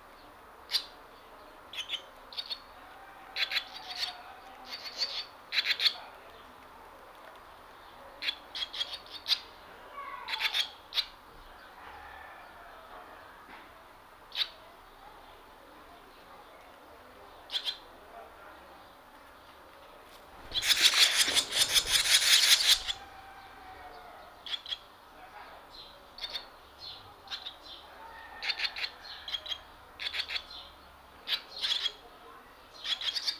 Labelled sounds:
Barn Swallow (Hirundo rustica)
- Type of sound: begging call